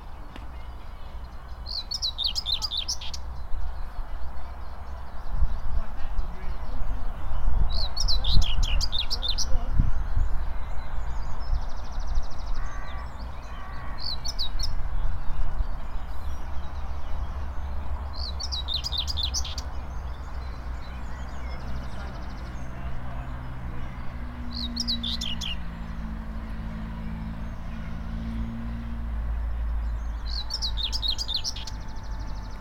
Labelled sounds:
Common Whitethroat (Curruca communis)